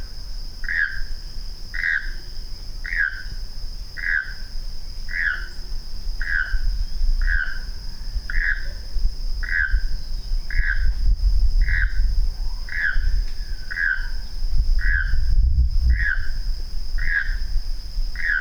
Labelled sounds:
Choco Toucan (Ramphastos brevis)
- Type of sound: song